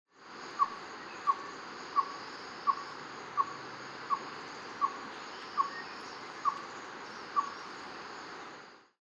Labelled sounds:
Green Barbet (Stactolaema olivacea)